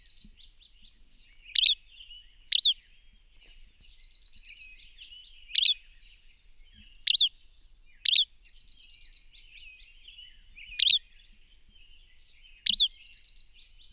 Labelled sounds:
Buff-breasted Flycatcher (Empidonax fulvifrons)
- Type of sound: dawn song